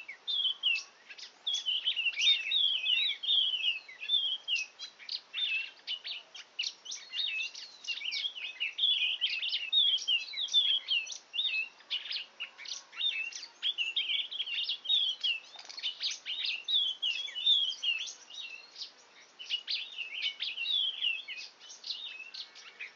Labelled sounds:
White-browed Scrub Robin (Cercotrichas leucophrys)